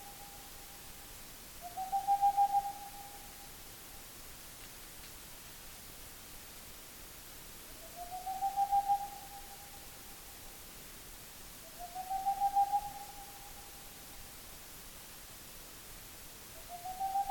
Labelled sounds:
Boreal Owl (Aegolius funereus)
- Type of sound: song